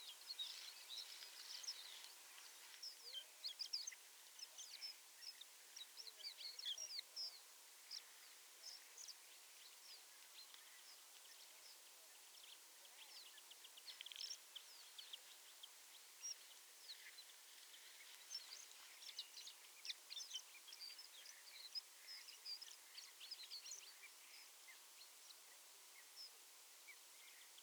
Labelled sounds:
Horned Lark (Eremophila alpestris)